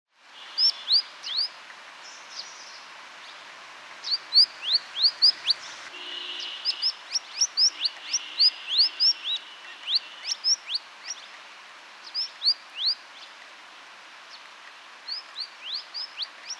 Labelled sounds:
Scarlet Minivet (Pericrocotus speciosus)
- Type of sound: song
- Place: Kunkuli, Kedarnath NP, Uttarakhand, India
- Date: 2019-04-17 10:30
- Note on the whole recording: Female voice